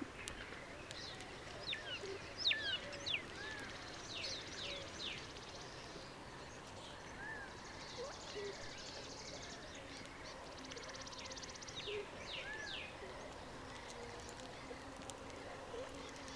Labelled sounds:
Gambel's Quail (Callipepla gambelii)
- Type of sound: soft calls